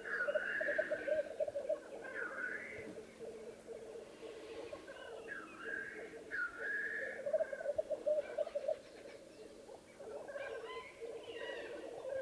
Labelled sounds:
Black Grouse (Lyrurus tetrix)
- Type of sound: lekking/play